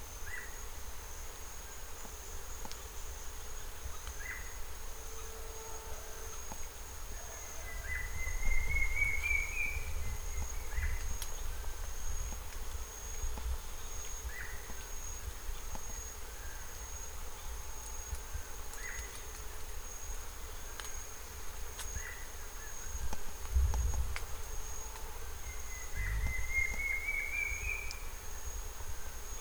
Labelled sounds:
Speckle-breasted Antpitta (Cryptopezus nattereri)
- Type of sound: song